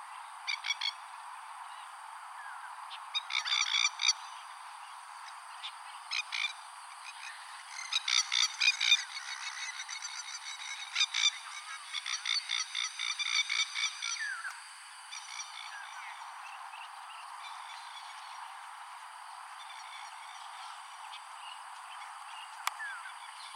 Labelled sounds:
Masked Lapwing (Vanellus miles)